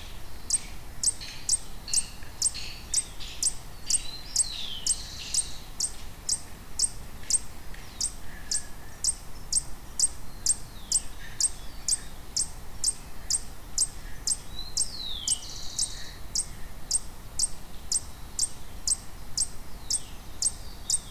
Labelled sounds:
Sparkling Violetear (Colibri coruscans)
- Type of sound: song